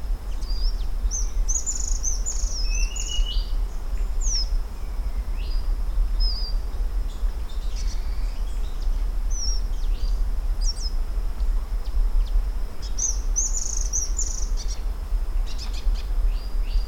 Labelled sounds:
Black-capped Tyrannulet (Phyllomyias nigrocapillus)
- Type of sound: song